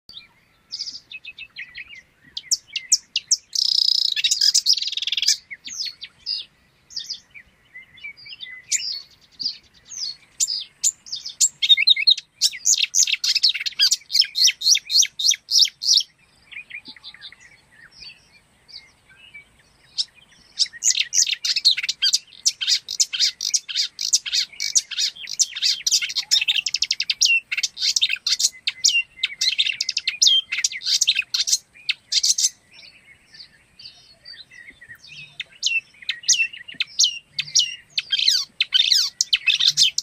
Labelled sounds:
Marsh Warbler (Acrocephalus palustris)
- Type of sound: song
- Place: Oder-Spree (near Storkow (Mark)), Brandenburg, Germany
- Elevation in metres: 30
- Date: 2015-05-16 04:15